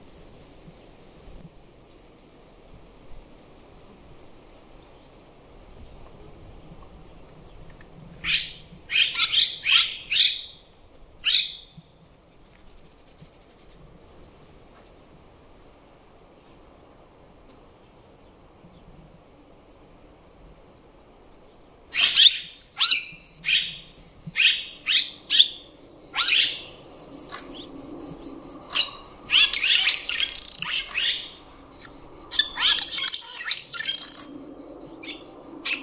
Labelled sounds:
Red-rumped Swallow (Cecropis daurica)